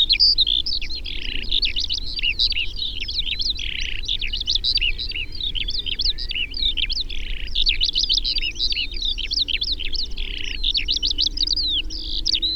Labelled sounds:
Eurasian Skylark (Alauda arvensis)
- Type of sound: song